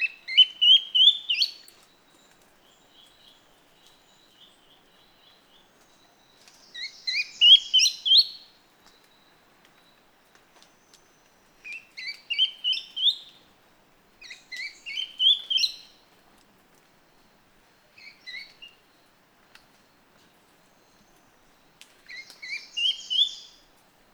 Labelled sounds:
Grey-throated Leaftosser (Sclerurus albigularis)
- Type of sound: song